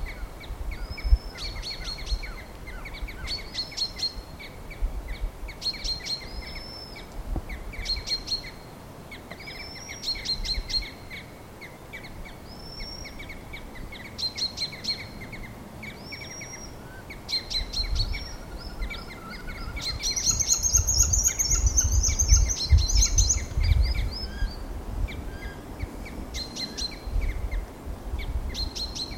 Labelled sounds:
Eurasian Pygmy Owl (Glaucidium passerinum)